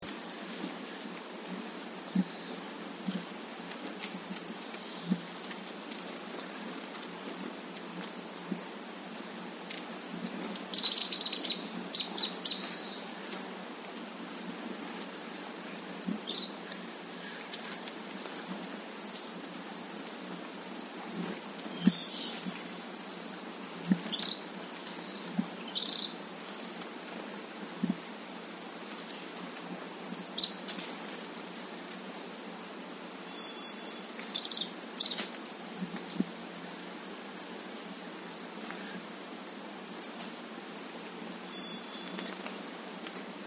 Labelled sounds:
Buff-banded Tyrannulet (Mecocerculus hellmayri)
- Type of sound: call
- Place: Old rd Cochabamba - V. Tunari, Camp 3; Carrasco NP, Cochabamba, Bolivia
- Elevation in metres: 1500
- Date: 1996-07-15 16:26
- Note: A possibly distinctive subspecies. A mixed flock